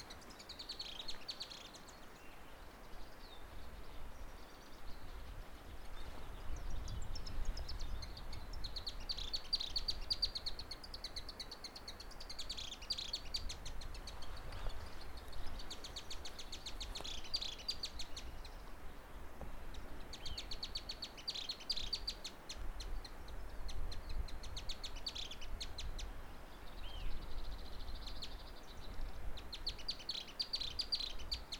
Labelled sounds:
Buff-winged Cinclodes (Cinclodes fuscus)